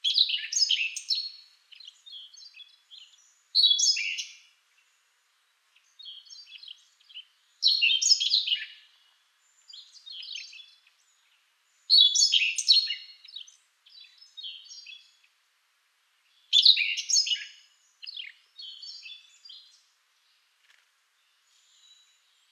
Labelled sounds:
Orange-billed Nightingale-Thrush (Catharus aurantiirostris)
- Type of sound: song